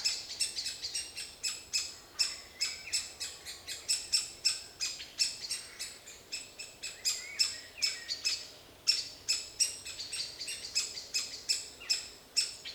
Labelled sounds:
Great Spotted Woodpecker (Dendrocopos major)